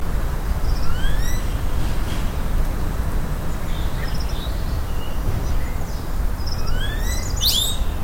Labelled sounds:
Common Starling (Sturnus vulgaris)
- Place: Woodford, London, United Kingdom
- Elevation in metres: 30
- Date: 2012-02-23 1:53